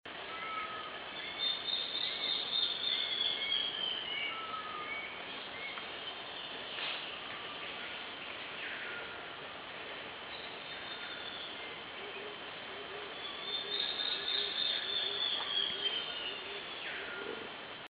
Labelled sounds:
Black-faced Antbird (Myrmoborus myotherinus)
- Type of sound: song
- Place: rio Madeira, Porto Velho, Rondônia, Brazil
- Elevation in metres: 120
- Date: 2011-02-19 13:30
- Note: Near of Abunã District, bank left of Madeira River! With Bruno Rennó!!